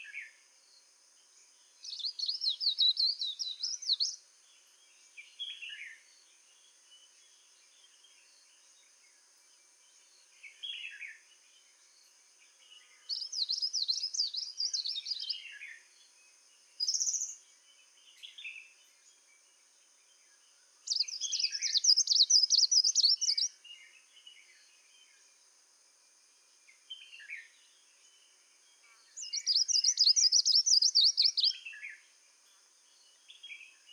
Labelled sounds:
Two-barred Warbler (Phylloscopus plumbeitarsus)